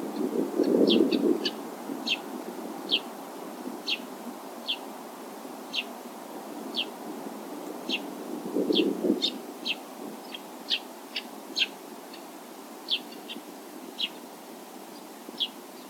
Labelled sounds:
Eurasian Tree Sparrow (Passer montanus)